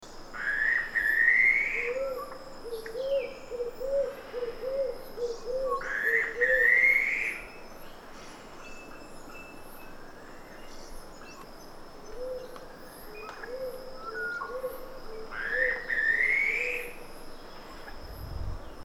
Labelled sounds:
Claret-breasted Fruit Dove (Ptilinopus viridis)
- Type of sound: song
- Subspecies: lewisii
- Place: Isabel Island - 500m sw of Tiratonga village, Solomon Islands
- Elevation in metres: 500
- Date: 2015-09-22 06:51
- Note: Edited - the time between the two vocalisations was much longer than here